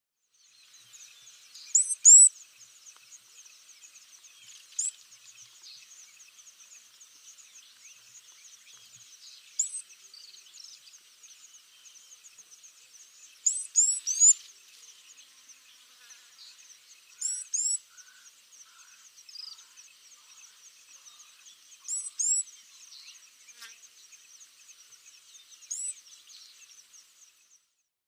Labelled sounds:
Blue Waxbill (Uraeginthus angolensis)
- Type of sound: call
- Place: Cheetah Inn area, Hoedspruit, Limpopo, South Africa
- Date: 2013-02-11 07:00